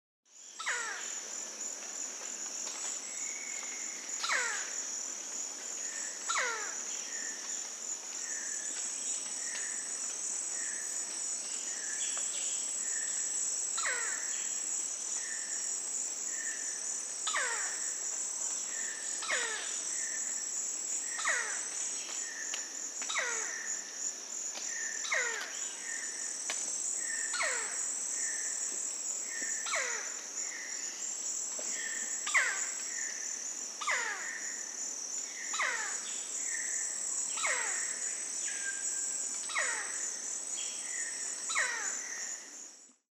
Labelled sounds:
Red-necked Woodpecker (Campephilus rubricollis)
- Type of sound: song
- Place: ZF2 km 34, 80km north of Manaus, Brazil
- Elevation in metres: 110
- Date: 2014-07-21 09:30